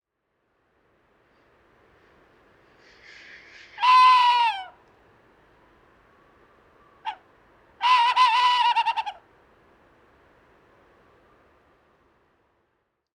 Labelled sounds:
Tawny Owl (Strix aluco)
- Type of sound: song
- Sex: male
- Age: adult
- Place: Vega de Toledo (near Toledo), Toledo, Castile-La Mancha, Spain
- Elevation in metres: 440
- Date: 2023-11-15 20:00
- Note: Tawny owl singing in a pine tree nex to to the river in a urban park